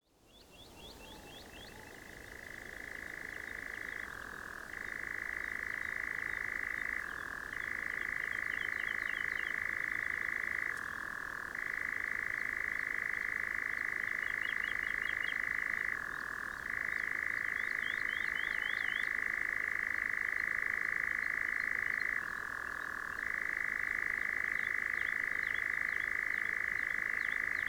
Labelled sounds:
European Nightjar (Caprimulgus europaeus)
- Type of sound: song
- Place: Axat, Aude, Occitanie, France
- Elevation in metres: 550
- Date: 2021-05-23 05:05
- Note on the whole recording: dc-r302 + en272 clippy stereo xlr